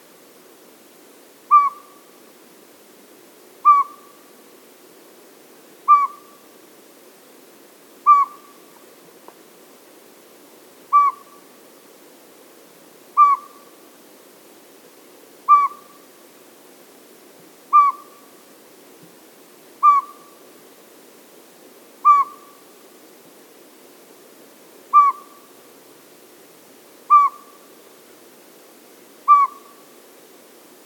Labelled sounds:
Northern Pygmy Owl (Glaucidium californicum)
- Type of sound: call